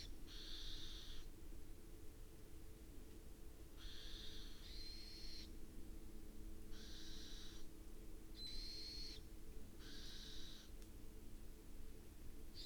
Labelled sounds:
Little Owl (Athene noctua)
- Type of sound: call